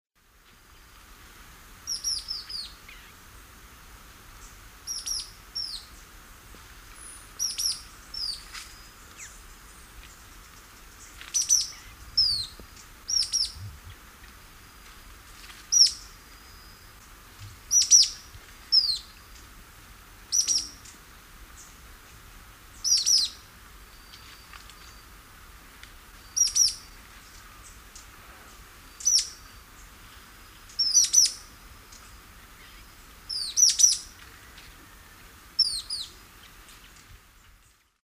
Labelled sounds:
Streak-headed Antbird (Drymophila striaticeps)
- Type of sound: calls
- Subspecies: striaticeps
- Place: Cotopaxi: Las Palmas-La Chala, Ecuador
- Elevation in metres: 1700